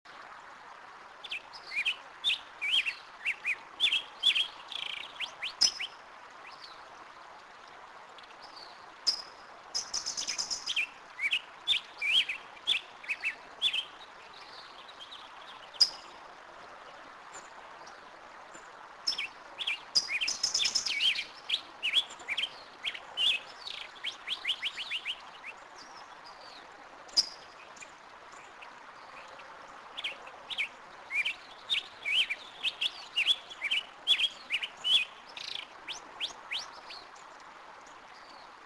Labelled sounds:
Black-headed Grosbeak (Pheucticus melanocephalus)
- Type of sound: song
- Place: Davis, Yolo County, CA, United States
- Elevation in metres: 15
- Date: 2011-05-17 08:00
- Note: migrant; unusual flourish at end of song